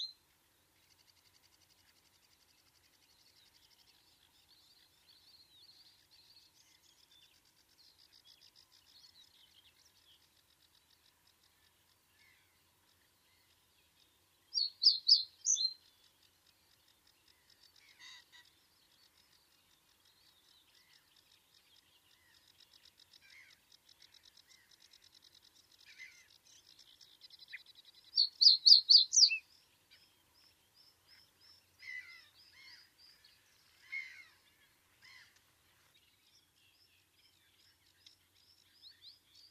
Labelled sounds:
Common Reed Bunting (Emberiza schoeniclus)
- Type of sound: song